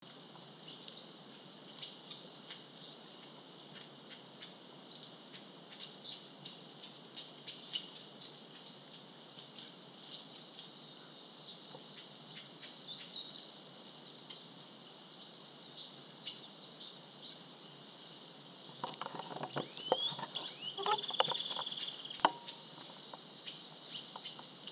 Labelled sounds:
Salvadori's Antwren (Myrmotherula minor)
- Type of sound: call
- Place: São Miguel Arcanjo, São Paulo, Brazil
- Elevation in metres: 800
- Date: 2020-06-19 06:30
- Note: FCF 2849